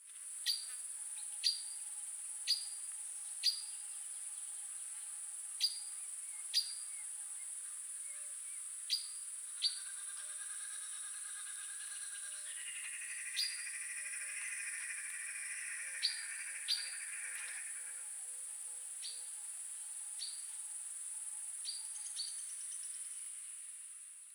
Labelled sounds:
Black-necked Weaver (Ploceus nigricollis)
- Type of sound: call
- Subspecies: brachypterus
- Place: Ségou, Dindefelo, Kédougou, Senegal
- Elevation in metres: 260
- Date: 2018-02-27 09:00